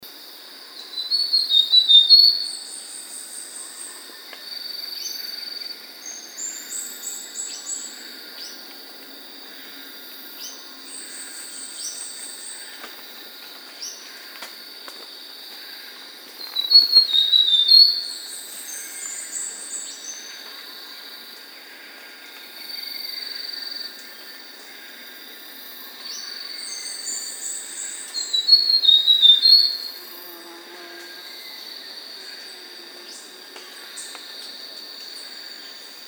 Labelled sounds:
Yellow-bellied Warbler (Abroscopus superciliaris)
- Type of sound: song
- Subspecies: schwaneri
- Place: Bakalalan to Mt Murud trail, Sarawak, Malaysia
- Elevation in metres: 1100
- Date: 2014-04-13 07:53